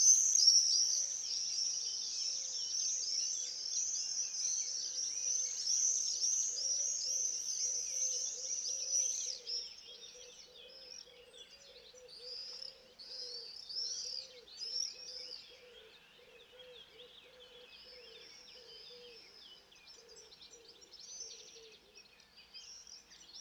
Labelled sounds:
Common Swift (Apus apus)
- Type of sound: flight call